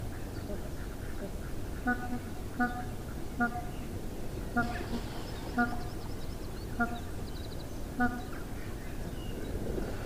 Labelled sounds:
Bar-headed Goose (Anser indicus)
- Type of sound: call
- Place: 's-Gravenzande, Westland, Zuid-Holland, Netherlands
- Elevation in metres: 0
- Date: 2021-06-13 05:07